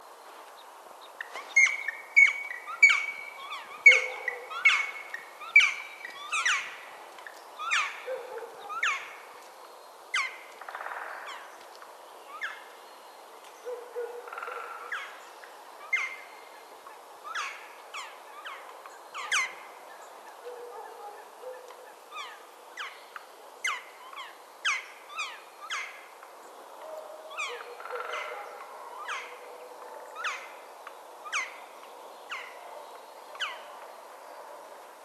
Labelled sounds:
Black Woodpecker (Dryocopus martius)
- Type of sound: call
- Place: Wileroltigen, Laupen, Bern, Switzerland
- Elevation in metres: 550
- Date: 2018-03-25 11:30